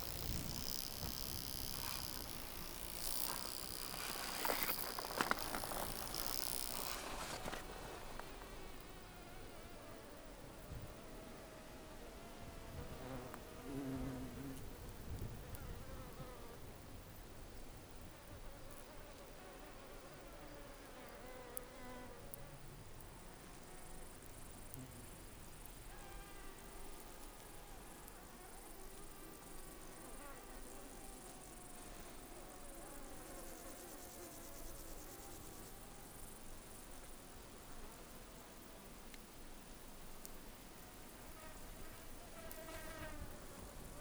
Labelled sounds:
Wing-buzzing Grasshopper (Stenobothrus rubicundulus)
- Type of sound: calling song